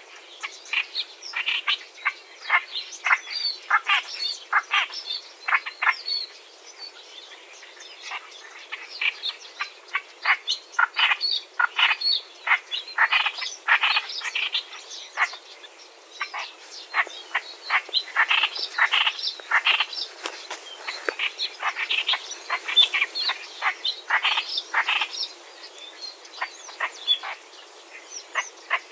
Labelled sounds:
Clamorous Reed Warbler (Acrocephalus stentoreus)
- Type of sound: song